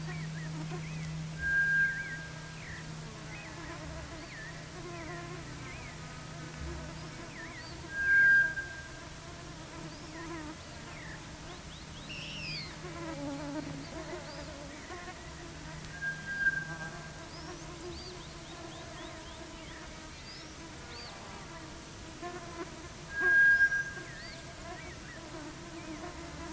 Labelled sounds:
Cinereous Tinamou (Crypturellus cinereus)
- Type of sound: song
- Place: PNN Tuparro, Cumaribo, Vichada, Colombia
- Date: 2007-07-03